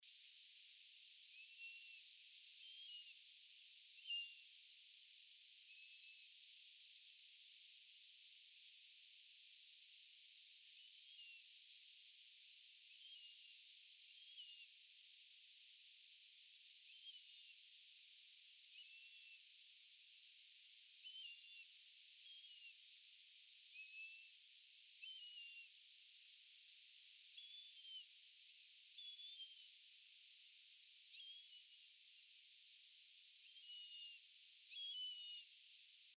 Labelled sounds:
Common Buzzard (Buteo buteo)
- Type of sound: begging call, call
- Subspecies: buteo
- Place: Zweefvliegveld Maldens Vlak, Heumen, Gelderland, Netherlands
- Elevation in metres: 30
- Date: 2018-08-16 08:40